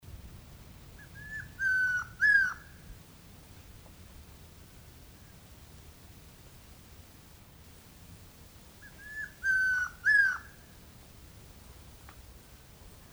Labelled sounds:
Chestnut-crowned Antpitta (Grallaria ruficapilla)
- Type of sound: song
- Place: 9km ENE Mindo, Pichincha, Ecuador
- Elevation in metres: 2200
- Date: 1997-07-19 15:45
- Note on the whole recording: Response to playback of itself. Unseen, on or near ground in thick Chusquea